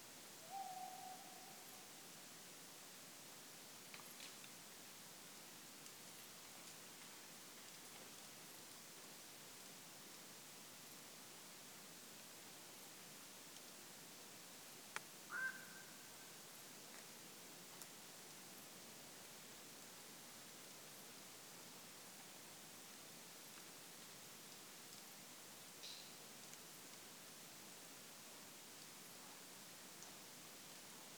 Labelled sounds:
Black-crowned Night Heron (Nycticorax nycticorax)
- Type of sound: nocturnal flight call